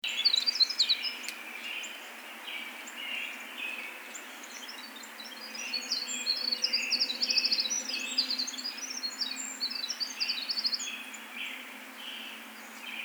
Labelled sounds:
Winter Wren (Troglodytes hiemalis)
- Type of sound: song
- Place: Elsen's Hill, DuPage County, Illinois, United States
- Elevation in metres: 240
- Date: 2017-04-04 07:50
- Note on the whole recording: Singing from the ground